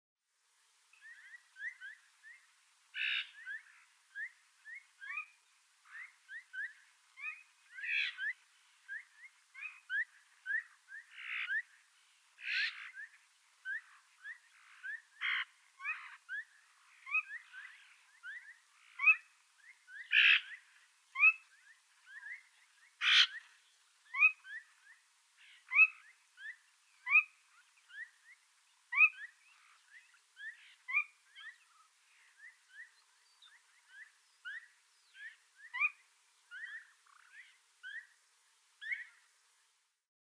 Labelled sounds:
Phainopepla (Phainopepla nitens)
- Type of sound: call
- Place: Clark's Dry Lake, Borrego Springs, San Diego County, California, United States
- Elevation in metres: 180
- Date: 2013-02-28 09:27
- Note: dozens of Phainopeplas live in Mesquite grove, many are vocalizing